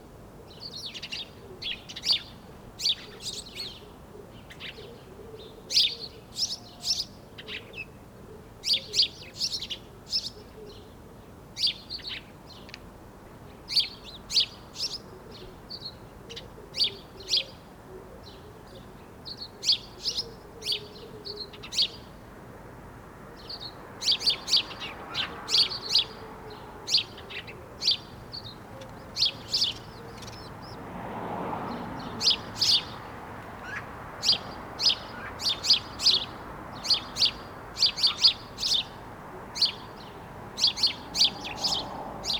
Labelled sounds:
House Sparrow (Passer domesticus)